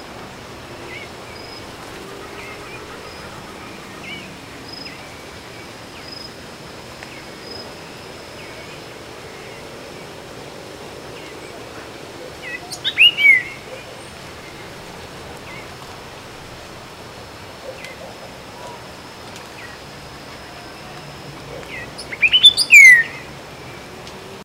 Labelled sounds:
Cinnamon-bellied Saltator (Saltator grandis)